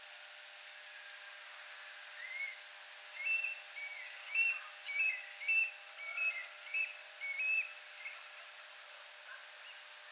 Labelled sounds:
Eurasian Stone-curlew (Burhinus oedicnemus)
- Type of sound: flight call, nocturnal flight call
- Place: Aljarafe (near Sanlúcar la Mayor), Sevilla, Andalucía, Spain
- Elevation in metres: 140
- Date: 2023-12-26 01:30
- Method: in the hand